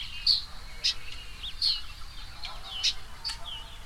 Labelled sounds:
Black-polled Yellowthroat (Geothlypis speciosa)
- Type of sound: call
- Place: Almoloya marshes, México, Mexico
- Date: 2003-04-18 12:30
- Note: ID certainty 100%. (Archiv. tape 169 side A track 39 seq. A)